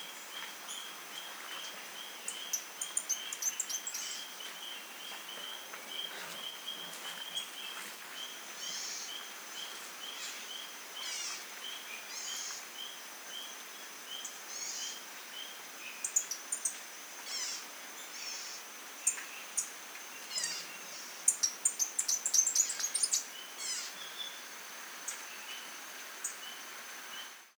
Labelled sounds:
Three-striped Warbler (Basileuterus tristriatus)